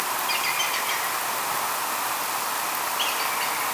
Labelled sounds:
European Green Woodpecker (Picus viridis)
- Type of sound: complex song, song
- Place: Buc, Yvelines, Île-de-France, France
- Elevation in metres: 150
- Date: 2019-09-04 07:00